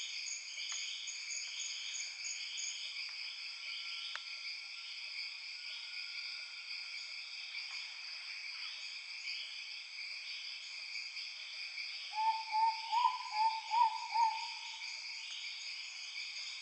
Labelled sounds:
Spotted Antpitta (Hylopezus macularius)
- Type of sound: song